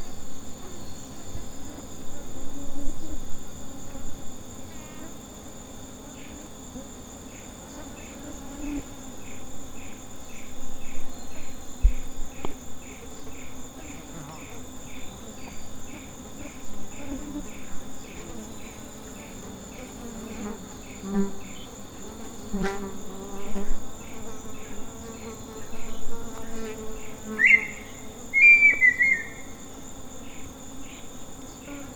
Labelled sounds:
Red-winged Tinamou (Rhynchotus rufescens)
- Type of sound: song